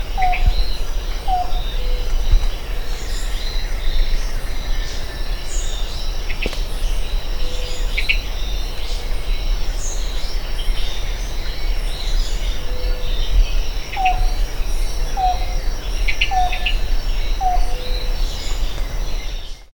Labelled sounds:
Amazonian Antpitta (Hylopezus berlepschi)
- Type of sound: song